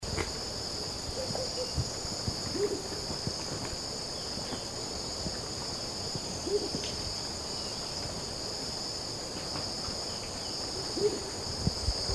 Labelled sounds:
Rufous Motmot (Baryphthengus martii)
- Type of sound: song
- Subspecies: semirufus
- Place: 20km NNE Pedro Vicente Maldonado, Imbabura, Ecuador
- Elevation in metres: 500
- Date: 1997-07-14 05:55
- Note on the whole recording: Predawn chorus. Bird on-mic was about 3m up, probably male of pair (probable female gave three-note vocalization). Edge of pasture with second growth with height of about 6m, but near selectively logged forest